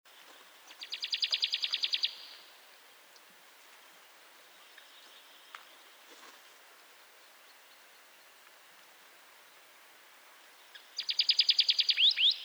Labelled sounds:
Canyon Towhee (Melozone fusca)
- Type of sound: song
- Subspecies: perpallida
- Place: P.N. Cascada de Basaseachic, Chihuahua, Mexico
- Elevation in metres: 2000
- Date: 2013-08-14 05:43
- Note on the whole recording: interval shortened at 1:21